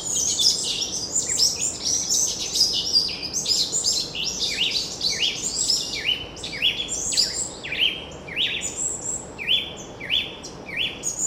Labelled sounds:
Ochre-breasted Tanager (Chlorothraupis stolzmanni)
- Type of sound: song